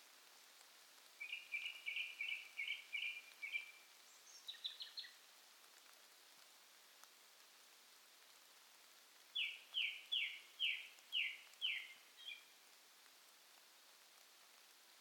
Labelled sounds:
Song Thrush (Turdus philomelos)
- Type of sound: song